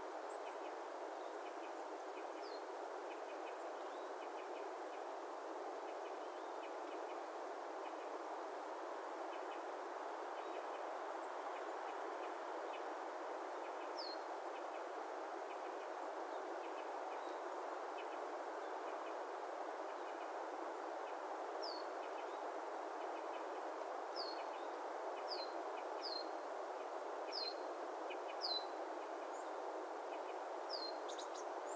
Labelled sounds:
Red Crossbill (Loxia curvirostra)
- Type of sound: call